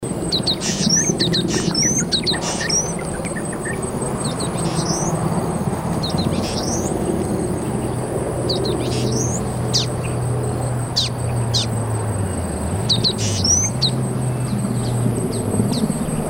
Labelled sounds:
Common Waxbill (Estrilda astrild)
- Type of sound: song
- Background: Pycnonotus goiavier (yellow-vented bulbul)
- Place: Punggol Bharat, Singapore
- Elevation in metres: 10